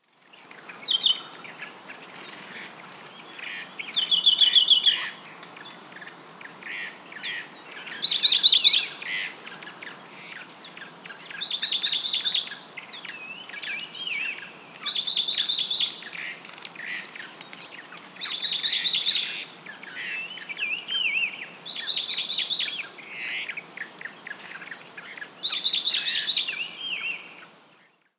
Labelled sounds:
Rufous-vented Tit (Periparus rubidiventris)
- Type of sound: song
- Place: near Laurebina Yak, Gosiankunda trail, Central Region, Nepal
- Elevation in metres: 3800
- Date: 2012-03-21 09:30